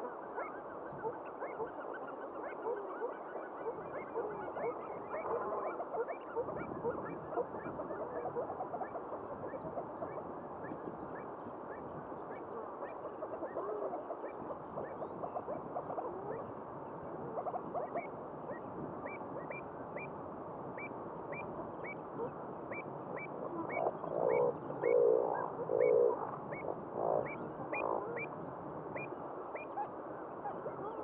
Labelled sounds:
Asian Dowitcher (Limnodromus semipalmatus)
- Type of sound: call